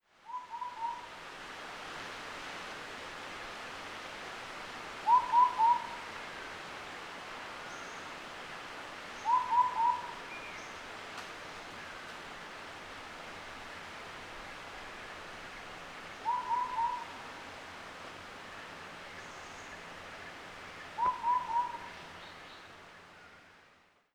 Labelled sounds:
White-browed Scimitar Babbler (Pomatorhinus schisticeps)
- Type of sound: song
- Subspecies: olivaceus
- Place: Khlong Yee Substation, Khlong Saeng Wildlife Sanctuary, Suratthani Province, Thailand
- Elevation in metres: 100
- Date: 2016-03-29 08:50
- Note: Three-note call in response to mobbing recording of Ashy Drongo